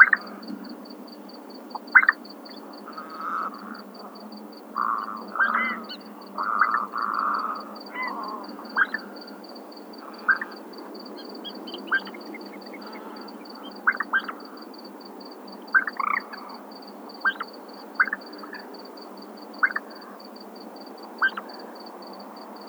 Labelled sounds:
Lichtenstein's Sandgrouse (Pterocles lichtensteinii)